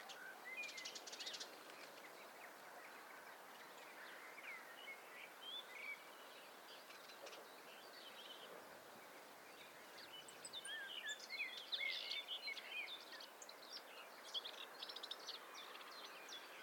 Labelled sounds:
Common Whitethroat (Curruca communis)
- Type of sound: song